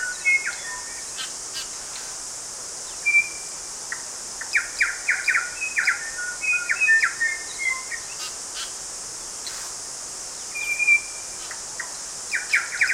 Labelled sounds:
New Zealand Bellbird (Anthornis melanura)